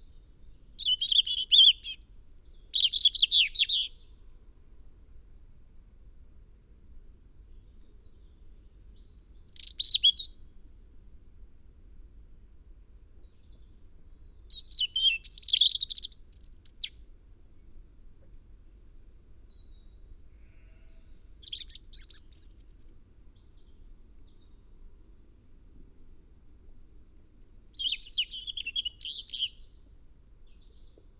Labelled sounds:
European Robin (Erithacus rubecula)
- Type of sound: song